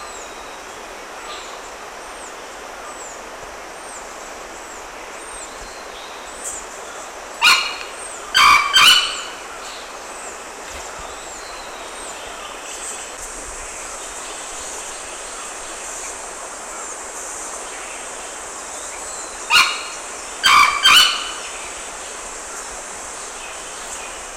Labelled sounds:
Sri Lanka Junglefowl (Gallus lafayettii)
- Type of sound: song